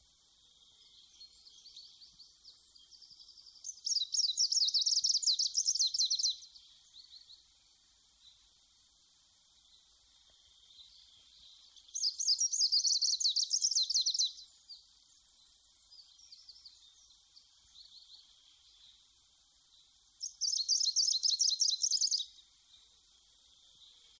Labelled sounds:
Greenish Warbler (Phylloscopus trochiloides)
- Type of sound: song